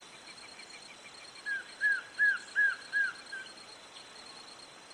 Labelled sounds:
White-bearded Antshrike (Biatas nigropectus)
- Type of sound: song
- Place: Doutor Pedrinho, Santa Catarina, Brazil
- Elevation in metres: 650
- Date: 2013-01-27 09:11